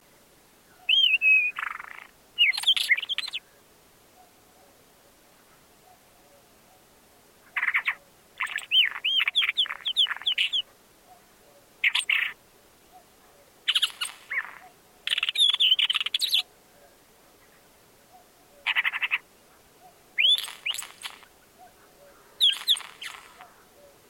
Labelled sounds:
Isabelline Wheatear (Oenanthe isabellina)
- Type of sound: song
- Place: Erdene, Töv, Mongolia
- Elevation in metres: 1600
- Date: 2017-06-01 08:00